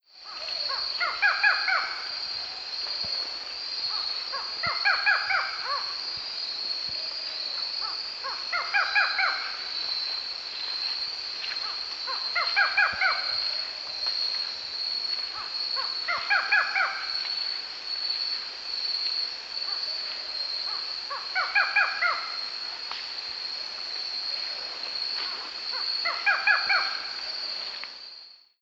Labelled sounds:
Lined Forest Falcon (Micrastur gilvicollis)
- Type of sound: song
- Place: Presidente Figueiredo, Amazonas, Brazil
- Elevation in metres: 180
- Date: 2019-03-30 7:48